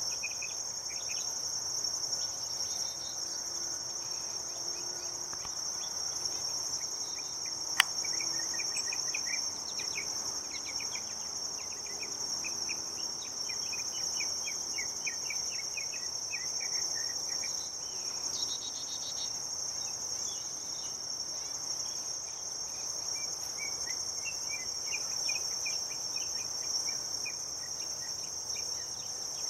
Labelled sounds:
Red-breasted Nuthatch (Sitta canadensis)
- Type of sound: call